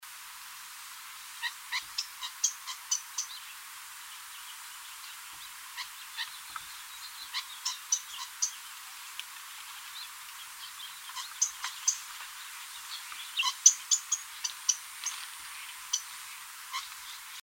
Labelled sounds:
Gambel's Quail (Callipepla gambelii)
- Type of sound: call
- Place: Bob Rodrigues, San Simon, Cochise County, Arizona, United States
- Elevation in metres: 1400
- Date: 2016-08-16 10:00